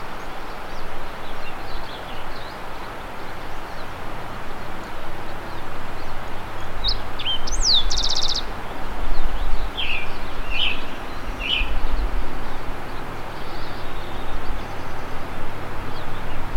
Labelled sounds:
Green-tailed Towhee (Pipilo chlorurus)
- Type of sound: song